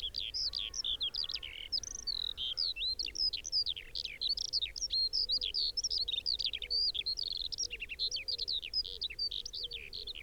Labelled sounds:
Eurasian Skylark (Alauda arvensis)
- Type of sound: song